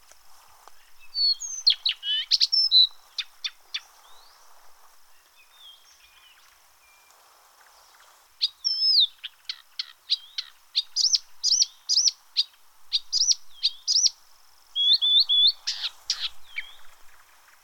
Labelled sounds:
Blyth's Reed Warbler (Acrocephalus dumetorum)